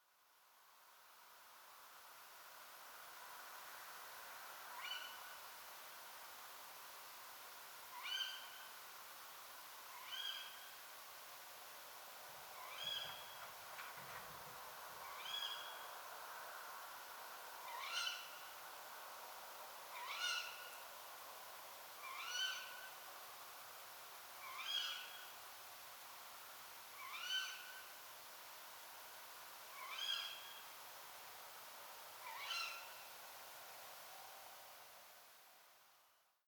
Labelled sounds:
Tawny Owl (Strix aluco)
- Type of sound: call
- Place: Norwich, Norfolk, England, United Kingdom
- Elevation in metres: 10
- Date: 2020-09-01 23:30